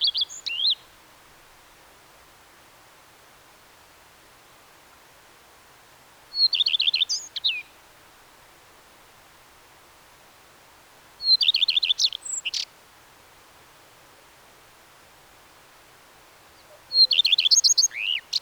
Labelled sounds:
Common Redstart (Phoenicurus phoenicurus)
- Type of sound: song